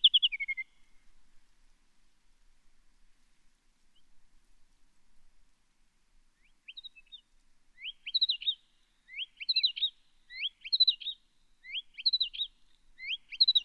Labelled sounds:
Rufous Fieldwren (Calamanthus campestris)
- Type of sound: song